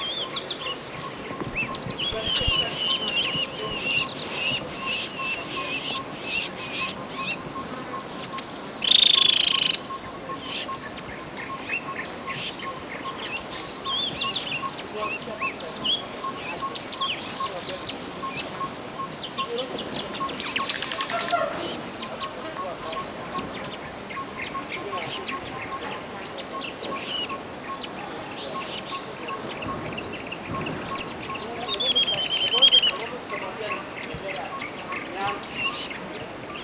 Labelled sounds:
Spectacled Weaver (Ploceus ocularis)
- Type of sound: call, song
- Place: Highridge (near Nairobi), Westlands, Nairobi County, Kenya
- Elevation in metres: 1700
- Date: 2023-06-08 07:00